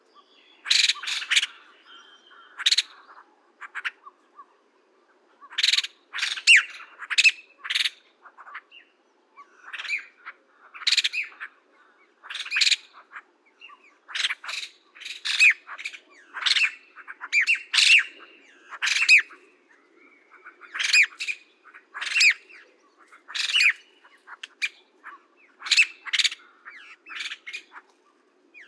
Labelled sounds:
Masked Laughingthrush (Pterorhinus perspicillatus)
- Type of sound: call
- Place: Mai Po Nature Reserve, New Territories, Hong Kong, China
- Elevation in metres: 10
- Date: 2020-04-08 18:00
- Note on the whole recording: 6-7 birds including a juvenile foraging. 8dB NR, 12dB HP 400Hz